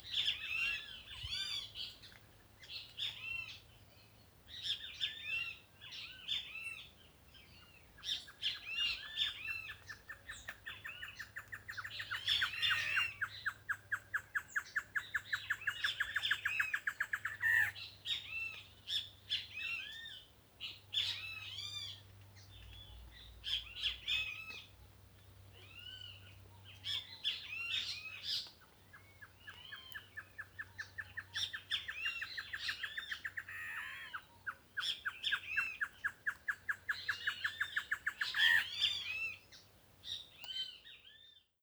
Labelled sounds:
Great Antshrike (Taraba major)
- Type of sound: song